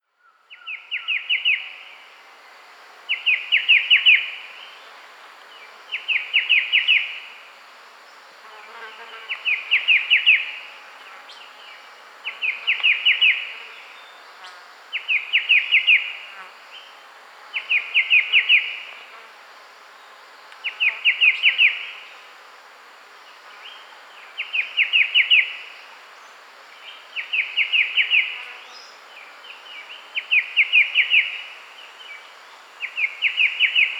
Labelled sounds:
Blyth's Shrike-babbler (Pteruthius aeralatus)
- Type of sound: song
- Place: Phu Chi Dao, Wiang Kaen District, Chiang Rai, Thailand
- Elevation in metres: 1620
- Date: 2023-02-05 14:33